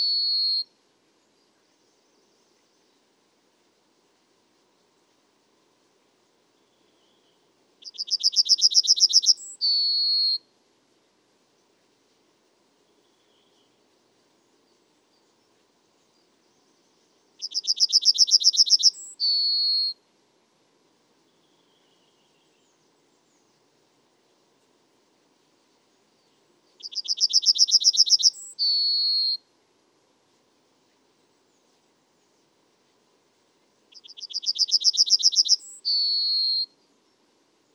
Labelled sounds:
Yellowhammer (Emberiza citrinella)
- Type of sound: song